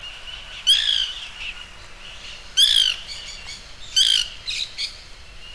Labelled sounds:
White Woodpecker (Melanerpes candidus)
- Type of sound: ID certainty 100%. (Archiv. tape 330 side A track 9 seq. A)